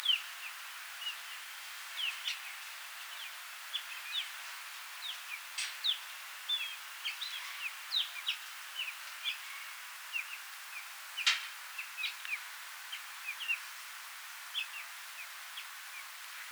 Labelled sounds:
Western Osprey (Pandion haliaetus)
- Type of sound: call
- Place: 2310 North Wygant Street, North Portland, Multnomah County, Oregon, United States
- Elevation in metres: 60
- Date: 2022-04-24 12:29